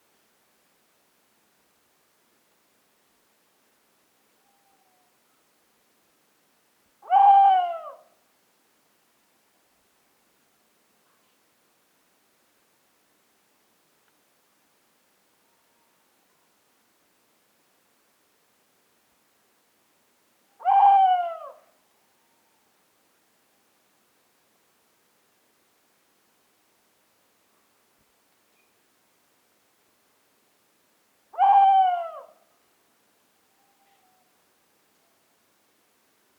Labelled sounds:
Tawny Owl (Strix aluco)
- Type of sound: song